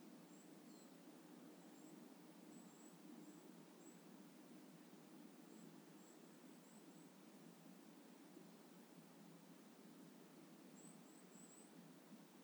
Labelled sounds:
Eurasian Siskin (Spinus spinus)
- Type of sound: call